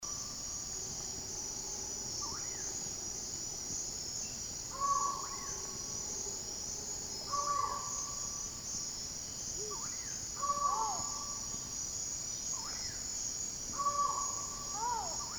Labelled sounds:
Collared Forest Falcon (Micrastur semitorquatus)
- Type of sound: duet
- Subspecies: naso
- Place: Manabí: Reserva Lalo Loor, stream, Ecuador
- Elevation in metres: 75
- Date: 2023-10-24 05:42
- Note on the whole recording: Dry forest. Probably the same birds as yesterday